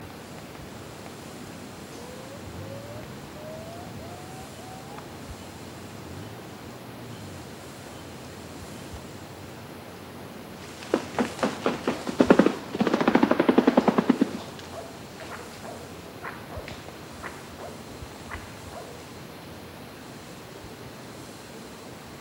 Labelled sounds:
Dusky-legged Guan (Penelope obscura)
- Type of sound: call
- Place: Itatiaia National Park, Rio de Janeiro, Brazil
- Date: 2004-07-30 06:00
- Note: ID certainty 100%. (Archiv. tape 327 side B track 1 seq. A)